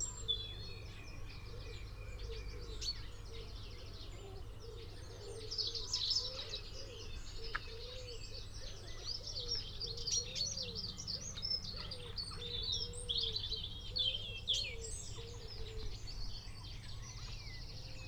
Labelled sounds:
European Robin (Erithacus rubecula)
- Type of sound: song